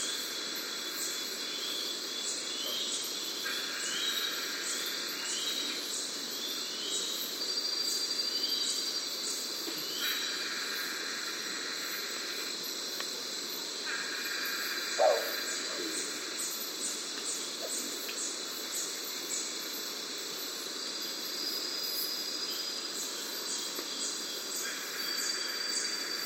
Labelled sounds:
Moluccan Scops Owl (Otus magicus)
- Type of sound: call